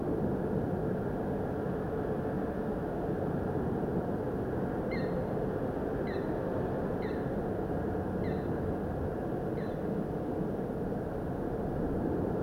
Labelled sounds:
Eurasian Coot (Fulica atra)
- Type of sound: nocturnal flight call
- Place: Bodegraven, Bodegraven-Reeuwijk, Zuid-Holland, Netherlands
- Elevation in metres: 0
- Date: 2020-03-13 22:37